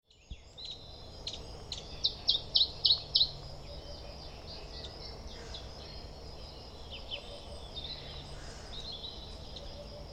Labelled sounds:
Iberian Chiffchaff (Phylloscopus ibericus)
- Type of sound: subsong, stammering subsong
- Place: Lagoa de Cospeito, Cospeito Lugo, Galicia, Spain
- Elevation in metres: 400
- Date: 2023-05-01 12:30